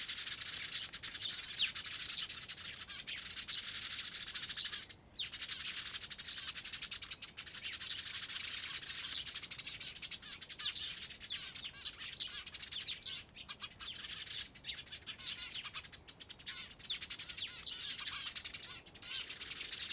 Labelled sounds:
Eurasian Tree Sparrow (Passer montanus)